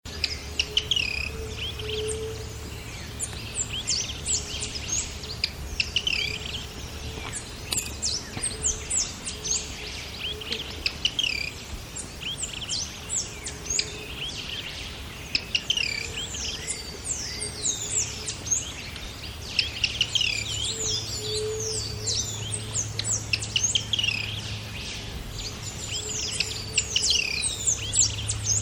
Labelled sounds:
Pearly-vented Tody-Tyrant (Hemitriccus margaritaceiventer)
- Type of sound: song
- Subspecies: margaritaceiventer
- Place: Salta: Quebrada de la Horqueta 3, Argentina
- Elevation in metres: 1100
- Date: 2022-12-18 06:16